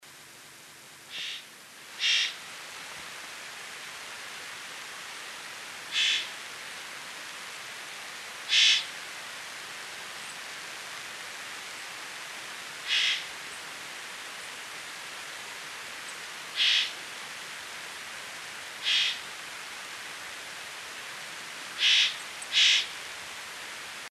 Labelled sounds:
White-collared Jay (Cyanolyca viridicyanus)
- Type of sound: call
- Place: Corani, Chapare, Cochabamba, Bolivia
- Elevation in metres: 3300
- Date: 2021-02-25 17:50